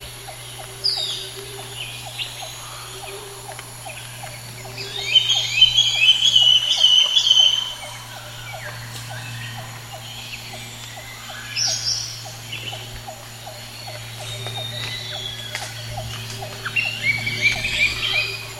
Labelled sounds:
Dusky Broadbill (Corydon sumatranus)
- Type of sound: call
- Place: Taman Negara, Pahang, Malaysia
- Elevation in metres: 100
- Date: 2014-08-01 09:00